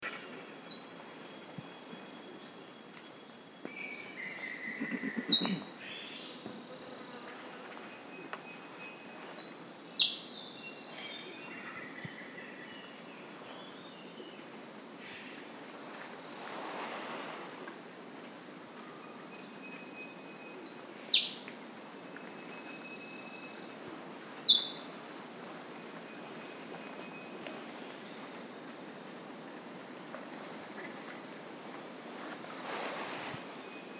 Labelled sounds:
Smoky Robin (Peneothello cryptoleuca)
- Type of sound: call
- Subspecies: cryptoleuca
- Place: Arfak Mountain Trek, near Mokwan Village, West Papua >1800m (approx), Indonesia
- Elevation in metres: 2400
- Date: 2013-08-06 08:55
- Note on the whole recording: Same bird as XC163244 in response to playback